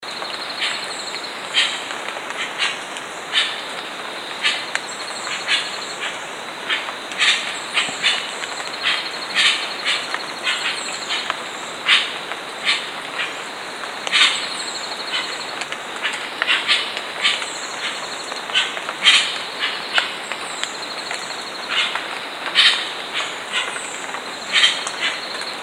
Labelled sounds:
Grey-winged Trumpeter (Psophia crepitans)
- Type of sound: alarm call
- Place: Sucumbíos: Sianque, Sinangué, Lumbaqui, Gonzalo Pizarro, Ecuador
- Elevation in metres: 590
- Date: 1993-08-21 08:50